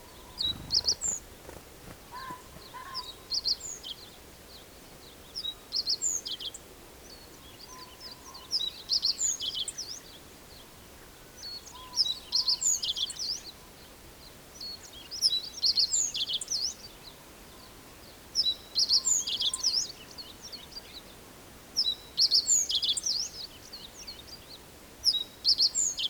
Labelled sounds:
Meadow Bunting (Emberiza cioides)